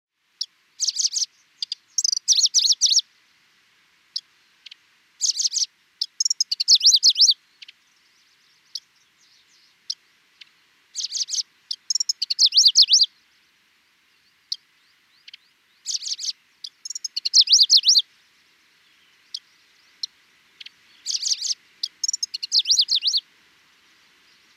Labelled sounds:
Styan's Grasshopper Warbler (Helopsaltes pleskei)
- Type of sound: song
- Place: Izu Cape, Miyakejima, Japan
- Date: 2015-05-21 6:30